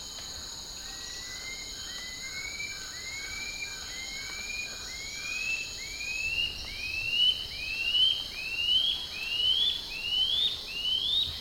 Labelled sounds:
Common Scale-backed Antbird (Willisornis poecilinotus)